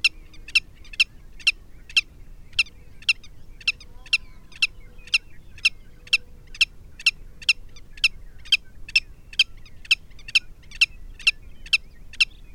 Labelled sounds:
Willet (Tringa semipalmata)